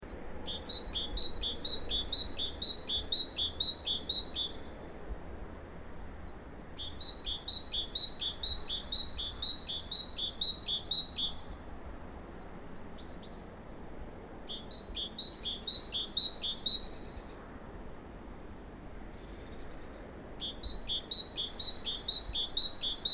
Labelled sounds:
Great Tit (Parus major)
- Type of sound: song
- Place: El Bruc, Anoia, Catalunya, Spain
- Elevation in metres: 600
- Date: 2016-03-04 11:01